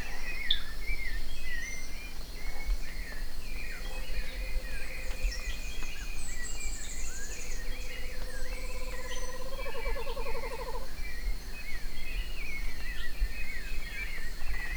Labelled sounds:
Scaled Antpitta (Grallaria guatimalensis)
- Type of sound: subsong